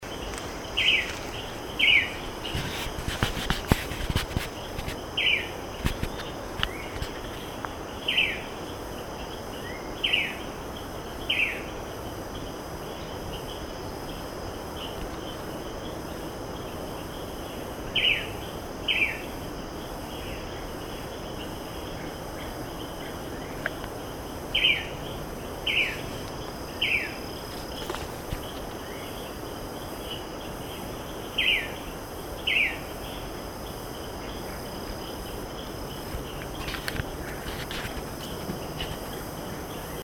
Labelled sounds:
Yungas Manakin (Chiroxiphia boliviana)
- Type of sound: song
- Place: San Pedro (i.e. Cock of the Rock Lodge), Manu Road (1500-1700), Peru
- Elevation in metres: 1200
- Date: 2011-11-11 08:00